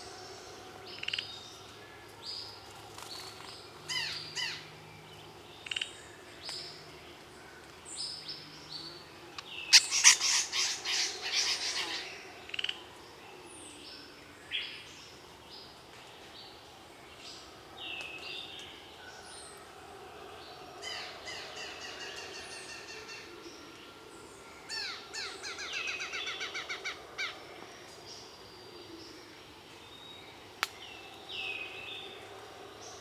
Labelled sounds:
Grey-hooded Flycatcher (Mionectes rufiventris)
- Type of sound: song